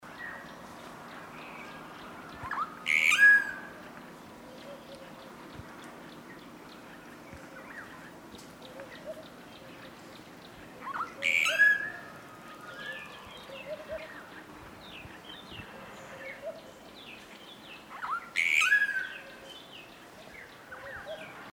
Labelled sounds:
Rüppell's Starling (Lamprotornis purpuroptera)
- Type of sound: song
- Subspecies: purpuroptera
- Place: Marich Pass Field Studies Centre, Kenya
- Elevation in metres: 950
- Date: 2017-12-08 10:30